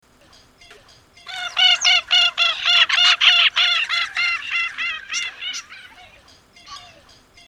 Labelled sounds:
African Jacana (Actophilornis africanus)
- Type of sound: call
- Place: Lake Ziway, Ethiopia
- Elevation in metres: 1600
- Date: 2014-12-27 14:30
- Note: calls from an adult bird flying over a small wetland adjacent to the lake